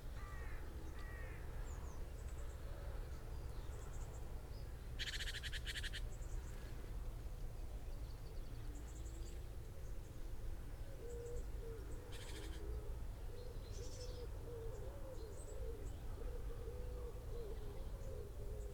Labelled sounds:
Great Tit (Parus major)
- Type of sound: call